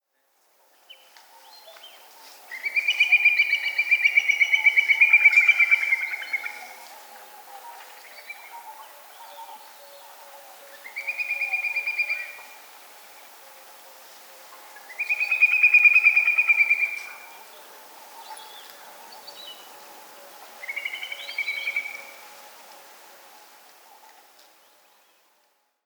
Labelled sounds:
Eurasian Whimbrel (Numenius phaeopus)
- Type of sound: call, flight call
- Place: Nhacra, Oio, Guinea-Bissau
- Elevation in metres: 10
- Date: 2020-01-11 09:02